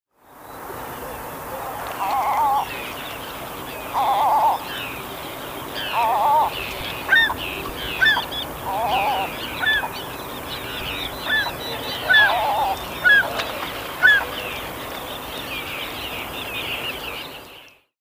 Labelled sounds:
Western Gull (Larus occidentalis)
- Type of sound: flight call
- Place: J Street Marina, Chula Vista, San Diego Co, California, United States
- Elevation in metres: 0
- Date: 2020-05-26 06:58
- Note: adult following third year bird with food, I'm think lower-pitched calls were from immature bird and high-pitched calls were from the adult (I'm not sure)